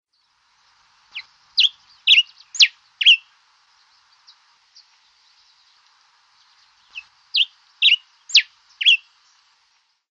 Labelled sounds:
Diuca Finch (Diuca diuca)
- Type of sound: song
- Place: General San Martin, Córdoba, Argentina
- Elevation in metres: 200
- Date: 1983-11-05 12:30
- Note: Songs of one finch of a pair. Low native thorny woodland